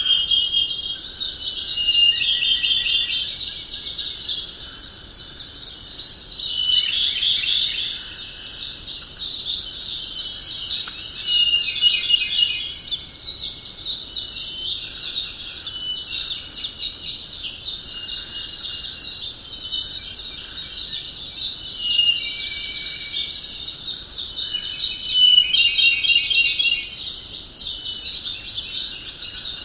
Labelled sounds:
Ryukyu Robin (Larvivora komadori)